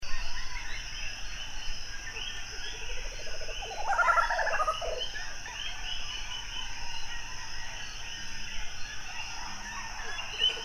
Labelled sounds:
Puerto Rican Owl (Gymnasio nudipes)
- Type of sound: song
- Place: Ceiba Country Inn, Ceiba, Saco, Puerto Rico
- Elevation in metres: 150
- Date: 2014-03-07 05:20
- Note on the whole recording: Maniacal-sounding duetting very near the lodge grounds. Habitat is humid tropical forest surrounding sparse residential area in foothills